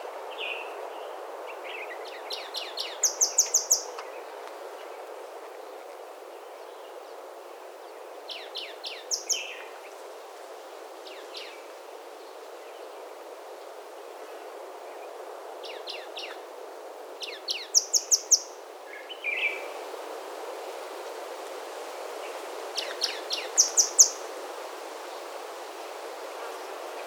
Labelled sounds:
Mauritius Fody (Foudia rubra)